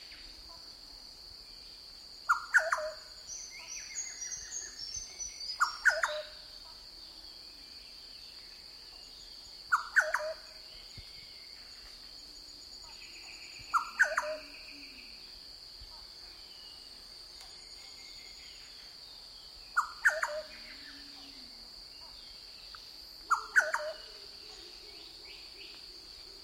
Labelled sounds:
Green Oriole (Oriolus flavocinctus)
- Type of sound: song
- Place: Lakawahi area, southern peninsula, Romang Island, Indonesia
- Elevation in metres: 300
- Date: 2010-10-13 08:00
- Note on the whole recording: Quite common in forest